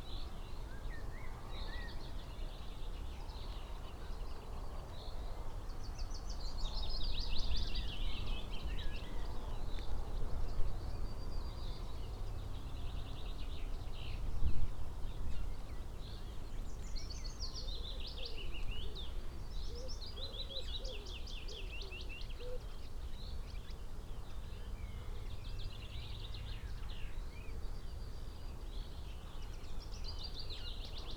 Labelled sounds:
Eurasian Blackcap (Sylvia atricapilla)
- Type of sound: song